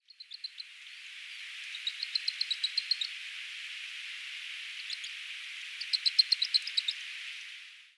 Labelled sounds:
Scale-throated Earthcreeper (Upucerthia dumetaria)
- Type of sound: song
- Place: Baños Colina, Chile
- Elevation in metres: 2700
- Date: 2013-12-07 13:00